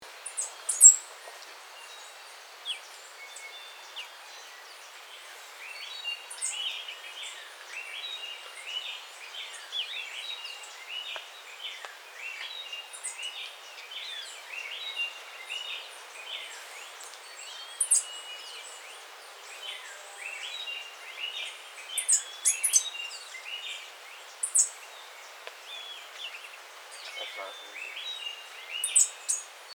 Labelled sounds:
Black-cheeked Warbler (Basileuterus melanogenys)
- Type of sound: call
- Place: Sendero Los Quetzales, Chiriqui Province, Panama
- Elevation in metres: 2300
- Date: 2009-03-23 08:00